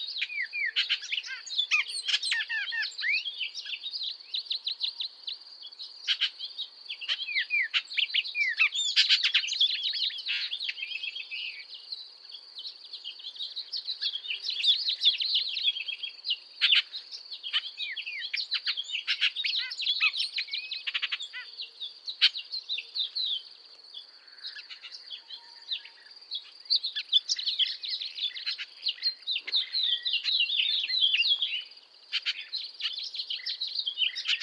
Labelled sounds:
Bullock's Oriole (Icterus bullockii)